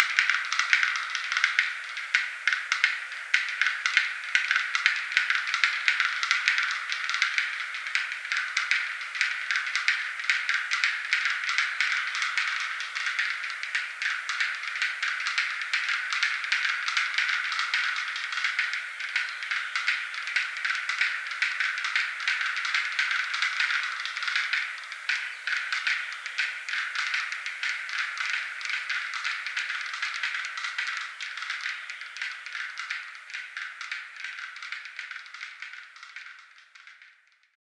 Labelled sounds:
Black-billed Capercaillie (Tetrao urogalloides)